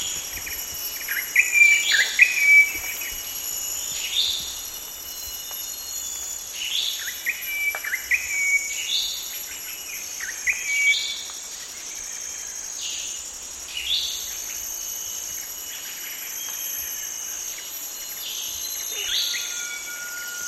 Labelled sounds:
Rufous-tailed Tailorbird (Orthotomus sericeus)
- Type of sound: call, song
- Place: Sepilok Forest Edge Resort, Sepilok, Sabah, Borneo, Malaysia
- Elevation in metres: 20
- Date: 2013-08-18 13:00